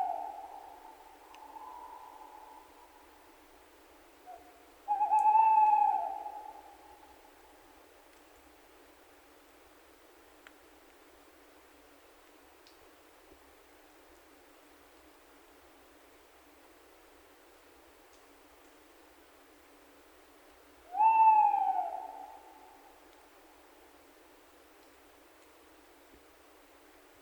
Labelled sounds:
Tawny Owl (Strix aluco)